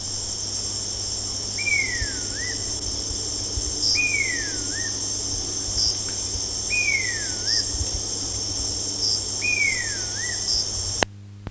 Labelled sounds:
Dusky-tailed Flatbill (Ramphotrigon fuscicauda)
- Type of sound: song
- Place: Pantiacolla Lodge, Madre de Dios, Peru
- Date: 2001-10-10
- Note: series songs. Habitat: Evergreen lowland forest, Terra firme forest. Ref: PC12B647